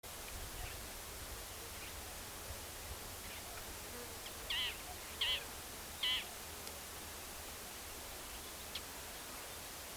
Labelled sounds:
Red-tailed Shrike (Lanius phoenicuroides)
- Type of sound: call
- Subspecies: karelini
- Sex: male
- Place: Yrgyz District, Aktobe, Kazakhstan
- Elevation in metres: 120
- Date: 2014-05-17 08:30